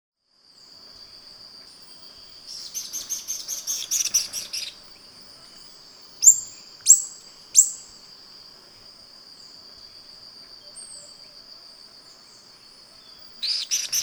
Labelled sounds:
Yellow-olive Flatbill (Tolmomyias sulphurescens)
- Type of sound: call, song
- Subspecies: confusus
- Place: Wildsumaco, 5km NW Guagua Sumaco, Napo, Ecuador
- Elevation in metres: 1450
- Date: 2011-02-23 8:15
- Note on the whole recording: Natural vocalization, normal song interspersed with bouts of agitated calling